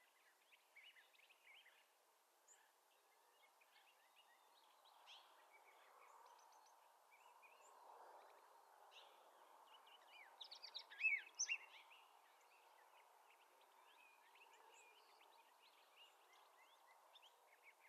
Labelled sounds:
Curve-billed Thrasher (Toxostoma curvirostre)
- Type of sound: song